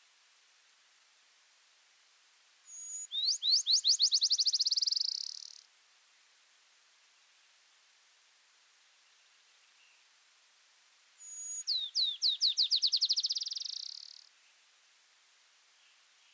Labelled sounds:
Black-chinned Sparrow (Spizella atrogularis)
- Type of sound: song